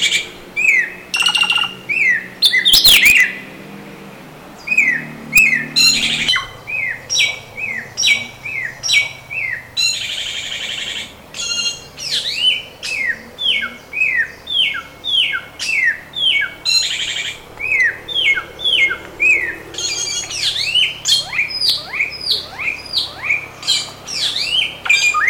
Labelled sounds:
Bare-throated Whistler (Pachycephala nudigula)
- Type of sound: song